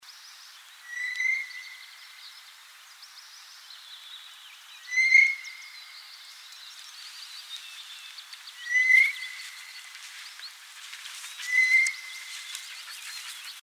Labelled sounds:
Eurasian Jay (Garrulus glandarius)
- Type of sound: call, imitation
- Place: Gmina Goleniów (near Szczecin), Szczecin, West Pomeranian Voivodeship, Poland
- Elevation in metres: 20
- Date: 2018-04-21 09:30